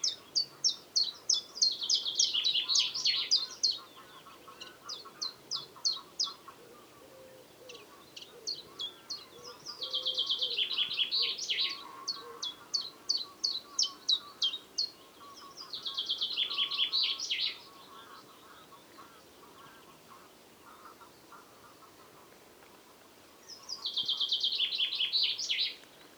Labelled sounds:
Common Chiffchaff (Phylloscopus collybita)
- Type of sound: song